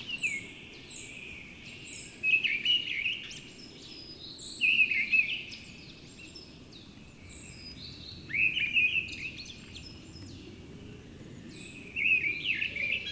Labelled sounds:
Mistle Thrush (Turdus viscivorus)
- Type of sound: song